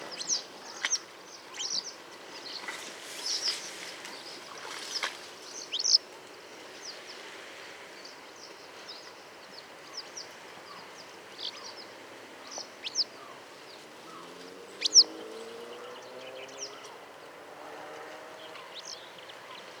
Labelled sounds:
Western Yellow Wagtail (Motacilla flava)
- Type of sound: call, flight call
- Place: Rogliano, Haute-Corse, Corse, France
- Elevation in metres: 0
- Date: 2019-04-06 07:00